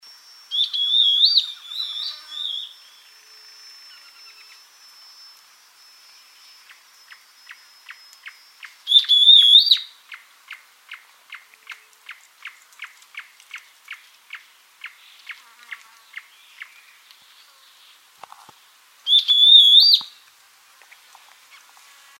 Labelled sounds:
Stripe-backed Antbird (Myrmorchilus strigilatus)
- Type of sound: song
- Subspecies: strigilatus
- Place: 30 km SE of Mombassa, Ceará, Brazil
- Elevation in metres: 570
- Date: 2006-01-08 10:45
- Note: White-fringed Antwren